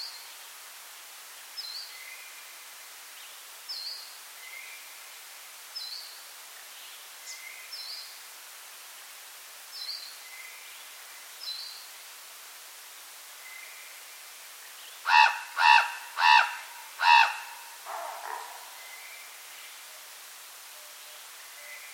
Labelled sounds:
White-necked Raven (Corvus albicollis)
- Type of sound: call